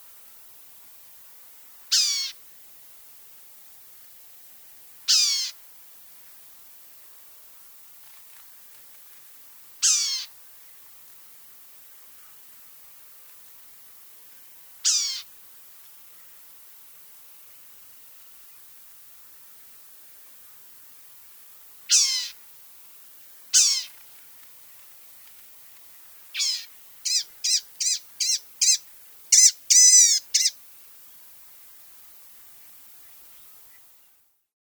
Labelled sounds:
Blue-grey Gnatcatcher (Polioptila caerulea)
- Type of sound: call